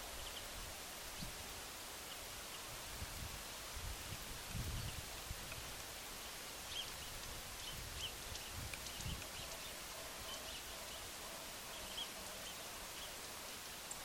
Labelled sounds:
Spanish Sparrow (Passer hispaniolensis)
- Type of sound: call